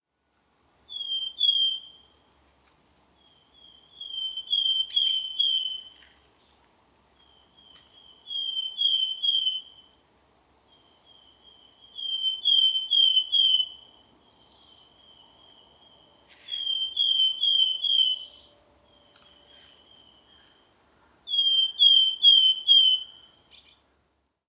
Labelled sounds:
Willow Tit (Poecile montanus)
- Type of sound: song
- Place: Bådahällan, Umeå Municipality, Västerbotten County, Sweden
- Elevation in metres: 0
- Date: 2023-01-31 09:00